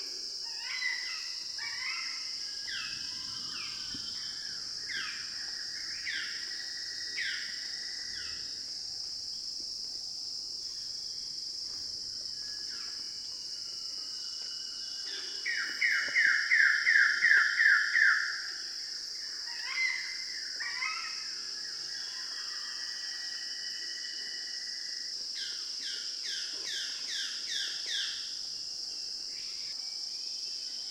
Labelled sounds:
Wilson's Bird-of-paradise (Diphyllodes respublica)
- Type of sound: song